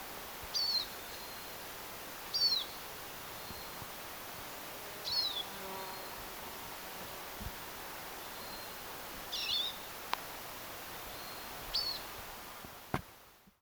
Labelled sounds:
Eurasian Siskin (Spinus spinus)
- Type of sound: call
- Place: Kolsätt, Jollars, Sweden
- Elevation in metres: 360
- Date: 2021-07-24 09:00